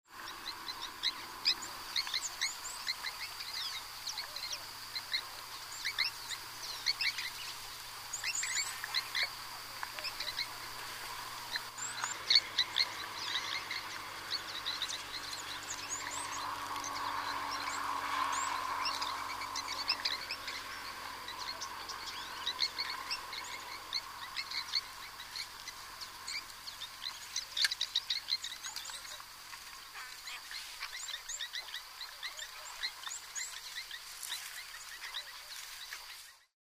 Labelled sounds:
Quailfinch (Ortygospiza atricollis)